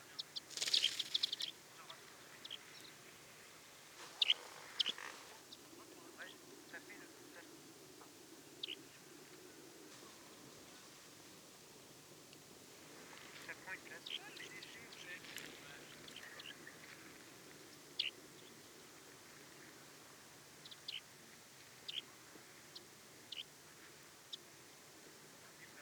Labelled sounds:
Alpine Accentor (Prunella collaris)
- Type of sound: call, flight call
- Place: Arrondissement de Carpentras (near Bédoin), Vaucluse, Provence-Alpes-Côte d'Azur, France
- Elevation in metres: 1800
- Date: 2021-11-20 09:00